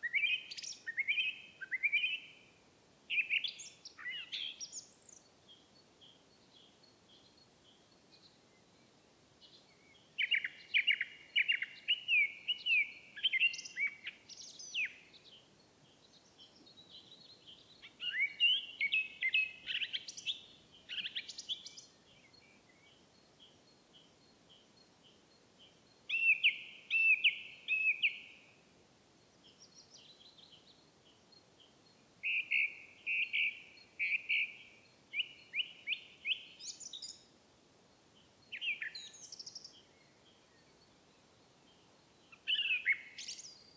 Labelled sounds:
Song Thrush (Turdus philomelos)
- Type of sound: song